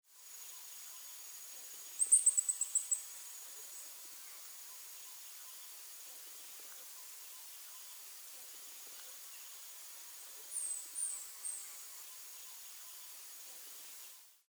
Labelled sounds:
Grauer's Broadbill (Pseudocalyptomena graueri)
- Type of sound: call, flight call
- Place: Mubwindi trail, Ruhija, Bwindi Impenetrable Forest, Uganda
- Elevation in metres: 2200
- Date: 2015-02-27 10:35
- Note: Same individual as in XC237573 calling while flying to the next tree and calling from this new perch. Another individual seen nearby. Habitat: primary montane forest